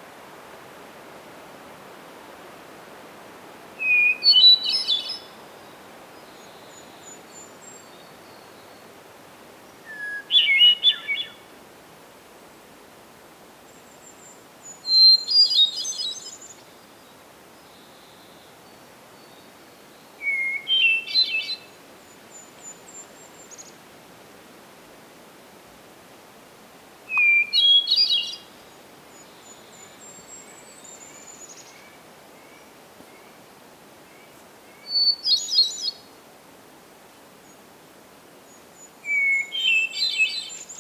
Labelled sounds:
Hermit Thrush (Catharus guttatus)
- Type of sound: song